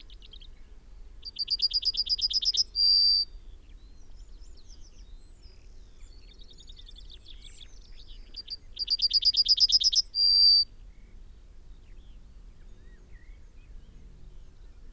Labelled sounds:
Yellowhammer (Emberiza citrinella)
- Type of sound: song